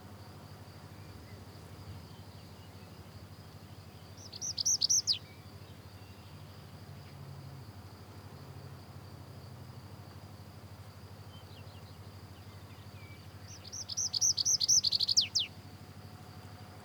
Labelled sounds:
Tree Pipit (Anthus trivialis)
- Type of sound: song